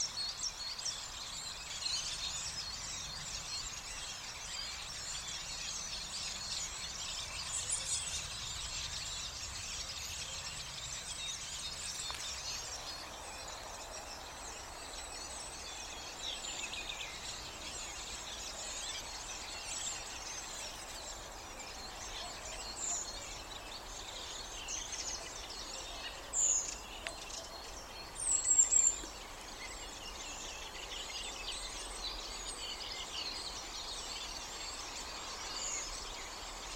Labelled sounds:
Redwing (Turdus iliacus)